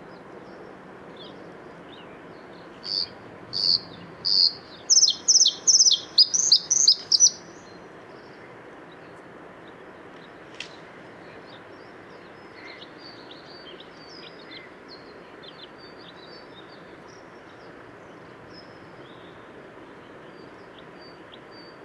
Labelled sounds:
Bluethroat (Luscinia svecica)
- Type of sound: song